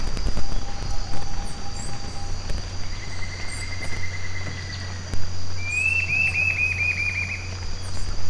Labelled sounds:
Curve-billed Scythebill (Campylorhamphus procurvoides)
- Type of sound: song
- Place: Brazil
- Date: 2009-04-17